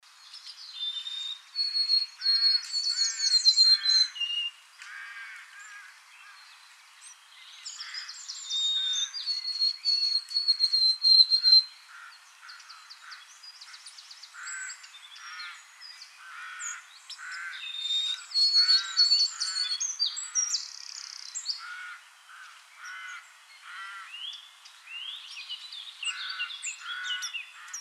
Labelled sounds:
White-throated Sparrow (Zonotrichia albicollis)
- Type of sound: song
- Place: Barcombe Cross, East Sussex, England, UK, United Kingdom
- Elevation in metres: 20
- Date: 2021-04-12 07:48
- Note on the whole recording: Singing whilst foraging, partly on ground